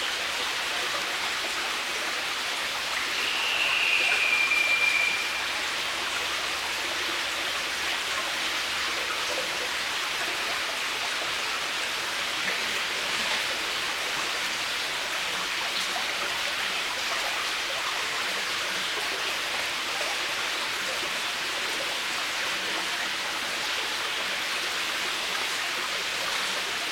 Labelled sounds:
Lesser Sooty Owl (Tyto multipunctata)
- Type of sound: call